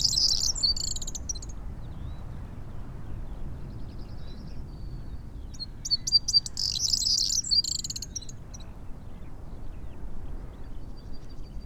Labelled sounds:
Corn Bunting (Emberiza calandra)